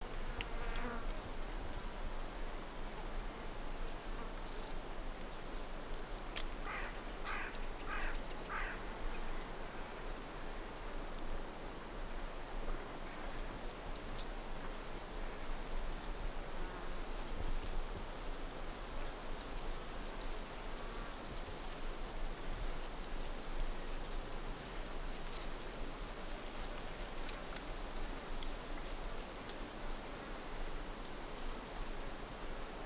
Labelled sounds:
Cyrtaspis scutata
- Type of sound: calling song
- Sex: male
- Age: adult
- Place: Alberese, M. di Ucellini, S. rabano, loc2, Italy
- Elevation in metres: 300
- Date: 2001-09-28 13:30
- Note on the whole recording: recorded with normal mic, nothing to hear, 30°C